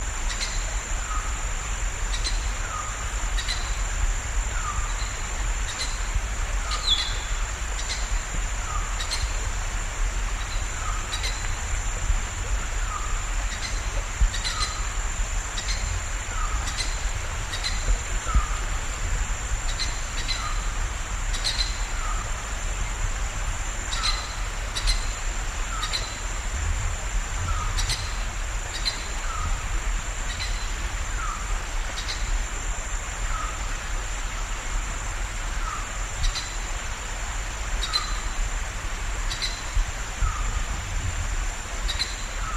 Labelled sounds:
Spangled Drongo (Dicrurus bracteatus)
- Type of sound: call
- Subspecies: carbonarius
- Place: Mile 38, Freeport, Mimika, Papua, Indonesia
- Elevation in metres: 130
- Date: 1997-01-26 07:20